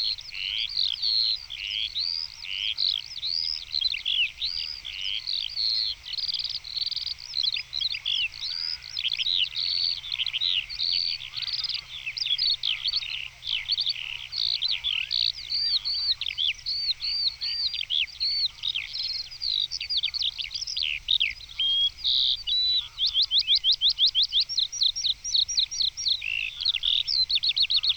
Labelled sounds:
Eurasian Skylark (Alauda arvensis)
- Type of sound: song